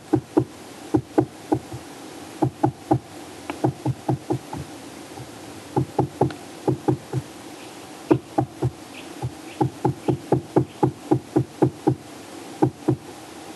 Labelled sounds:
Black Woodpecker (Dryocopus martius)
- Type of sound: drumming